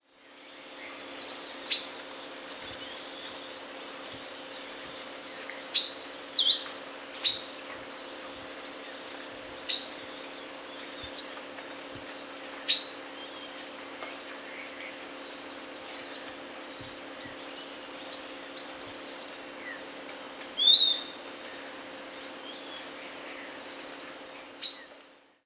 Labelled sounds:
Tropical Kingbird (Tyrannus melancholicus)
- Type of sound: song
- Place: Roura, Beauséjour, French Guiana
- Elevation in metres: 110
- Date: 2020-01-20 07:30